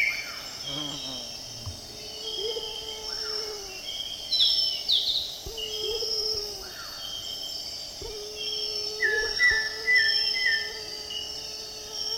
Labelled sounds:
Lawrence's Thrush (Turdus lawrencii)